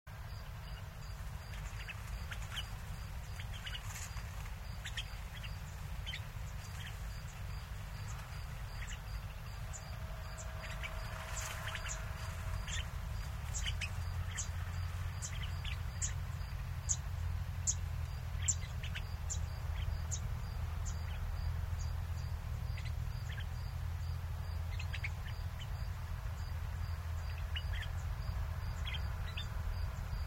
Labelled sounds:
Common Bulbul (Pycnonotus barbatus)
- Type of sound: flight call
- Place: sidi moussa-oualidia, el jadida, marruecos, Morocco
- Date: 2017-06-23